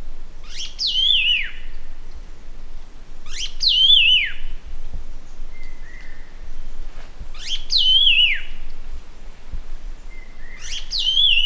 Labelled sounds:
Scaly Laughingthrush (Trochalopteron subunicolor)
- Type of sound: call